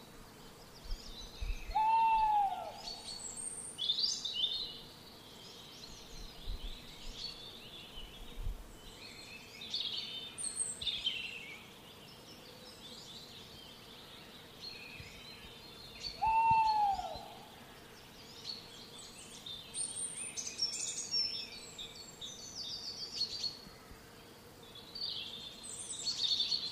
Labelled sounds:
Tawny Owl (Strix aluco)
- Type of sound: song